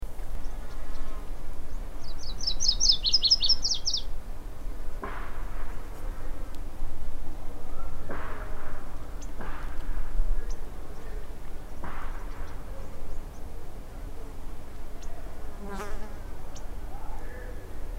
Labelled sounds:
Virginia's Warbler (Leiothlypis virginiae)
- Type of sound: song
- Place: Colorado (near Mancos), Montezuma County, Colorado, United States
- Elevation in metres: 2300
- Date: 2016-06-29 15:20
- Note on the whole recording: Extended cut of song from bird in pinyon-juniper woodland on residential rolling hills below Mancos SP. Signal amplified several dB